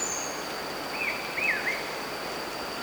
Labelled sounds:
Dark Hawk-Cuckoo (Hierococcyx bocki)
- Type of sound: song
- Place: Ranau District (near Kundasang), Bahagian Pantai Barat, Sabah, Malaysia
- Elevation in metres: 1500
- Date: 1982-11-10 10:30
- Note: In Liwagu Valley below Mempening Trail